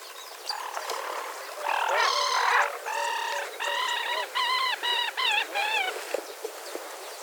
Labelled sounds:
African Jacana (Actophilornis africanus)
- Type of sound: call
- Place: Kilombero river (sailing on the river), near Ifakara bridge, Ulanga, Morogoro Region, Tanzania
- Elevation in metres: 245
- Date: 2019-06-29 12:18